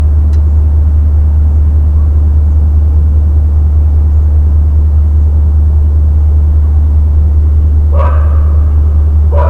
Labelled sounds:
Hawfinch (Coccothraustes coccothraustes)
- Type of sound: nocturnal flight call
- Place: Ferrol (cerca de Narón), A Coruña, Galicia, Spain
- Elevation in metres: 10
- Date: 2021-10-27 02:30